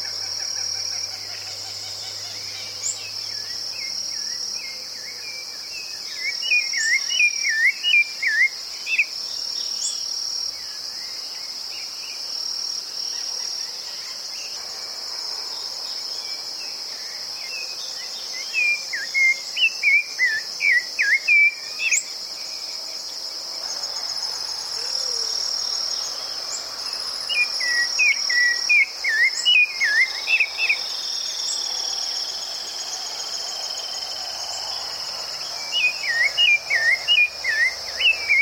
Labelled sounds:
Rufous-bellied Thrush (Turdus rufiventris)
- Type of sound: song